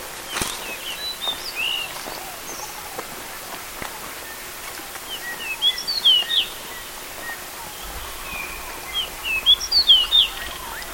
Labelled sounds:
Pied Bush Chat (Saxicola caprata)
- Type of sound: song
- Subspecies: burmanicus
- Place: Tmat Boey, Preah Vihear Province, Cambodia
- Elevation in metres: 70
- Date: 2015-02-08 09:00